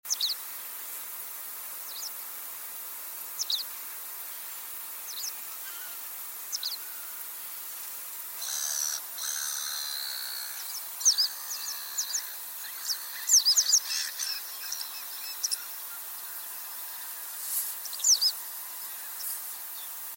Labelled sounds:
White Wagtail (Motacilla alba)
- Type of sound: call
- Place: Estuário do Âncora, Caminha, Viana do Castelo, Portugal
- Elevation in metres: 0
- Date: 2021-12-12 11:03